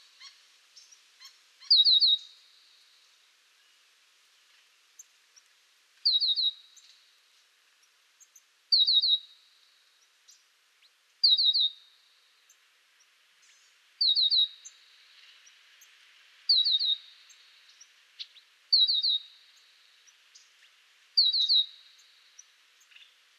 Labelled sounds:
West Mexican Euphonia (Euphonia godmani)
- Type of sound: call